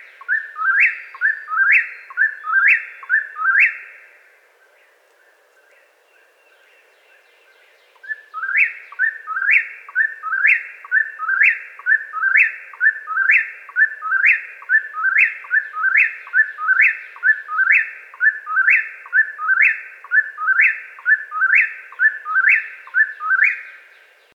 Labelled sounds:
Eastern Whip-poor-will (Antrostomus vociferus)
- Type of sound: song